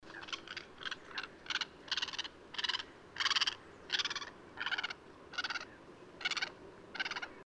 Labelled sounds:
Great Egret (Ardea alba)
- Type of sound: call
- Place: Fontaine-Française, Côte-d'Or, Bourgogne Franche-Comté, France
- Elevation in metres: 220
- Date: 2007-01-21 09:30